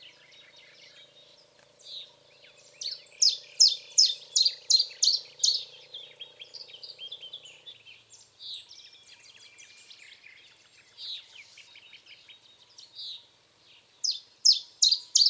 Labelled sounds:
Common Chiffchaff (Phylloscopus collybita)
- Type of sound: song